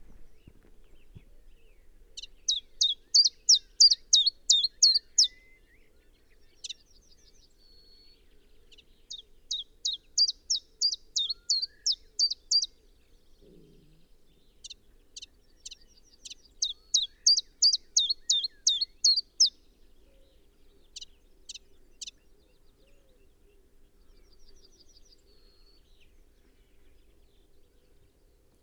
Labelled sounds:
Common Chiffchaff (Phylloscopus collybita)
- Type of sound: song
- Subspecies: collybita
- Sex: male
- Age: adult
- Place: Ryedale District (near Helperthorpe), North Yorkshire, England, United Kingdom
- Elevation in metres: 80
- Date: 2023-06-01 05:26